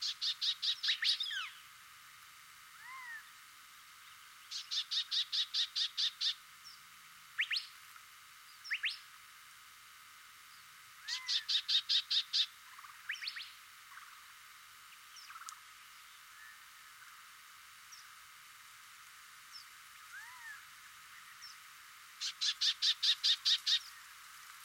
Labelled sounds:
Black-tailed Gnatcatcher (Polioptila melanura)
- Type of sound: song